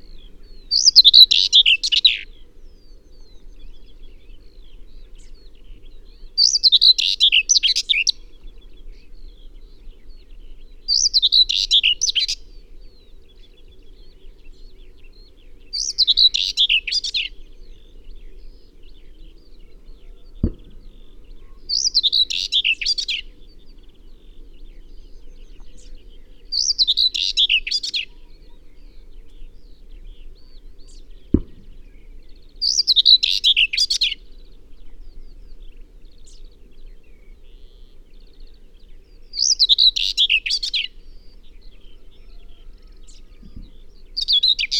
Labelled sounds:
Common Whitethroat (Curruca communis)
- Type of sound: song